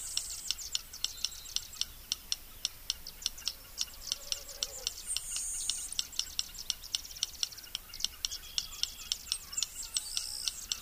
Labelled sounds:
Yellow Rail (Coturnicops noveboracensis)
- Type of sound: song